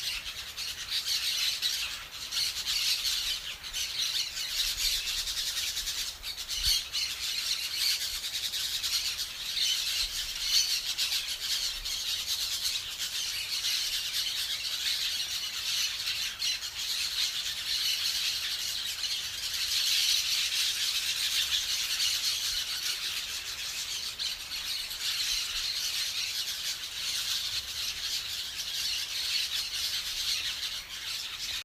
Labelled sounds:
Orange-chinned Parakeet (Brotogeris jugularis)
- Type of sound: call